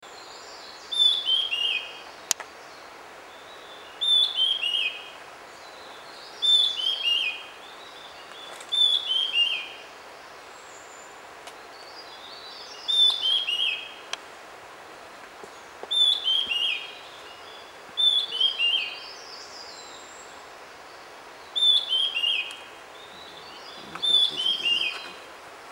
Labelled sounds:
Mountain Wren-Babbler (Gypsophila crassa)
- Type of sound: song
- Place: Mount Kinabalu, Jalan Kinabalu, Sabah, Malaysia
- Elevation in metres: 1800
- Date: 2001-09-10 07:30
- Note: Singing from a log just above the forest floor